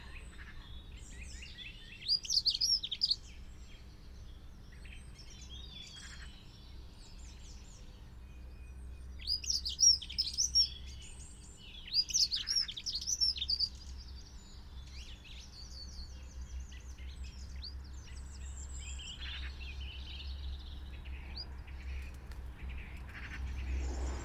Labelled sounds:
Dunnock (Prunella modularis)
- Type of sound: song
- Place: Ryedale District (near Helperthorpe), North Yorkshire, England, United Kingdom
- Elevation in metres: 80
- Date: 2018-02-22 05:41
- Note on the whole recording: Dunnock song ... not filtered ... parabolic ... background noise